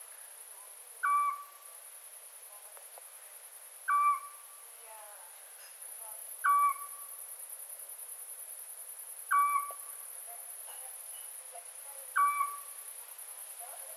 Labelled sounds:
Eurasian Scops Owl (Otus scops)
- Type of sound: song
- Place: Saint-Georges-d'Oléron, Charente-Maritime, Aquitaine Limousin Poitou-Charentes, France
- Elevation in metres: 0
- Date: 2016-07-20 23:00